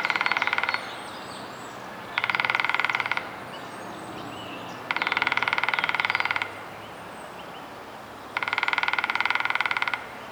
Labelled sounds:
Lesser Spotted Woodpecker (Dryobates minor)